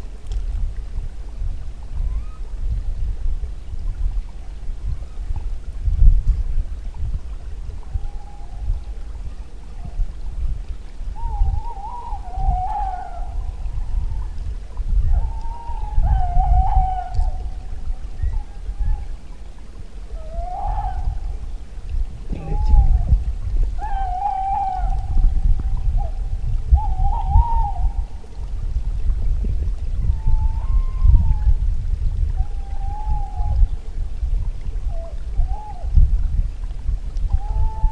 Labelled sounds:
Tawny Owl (Strix aluco)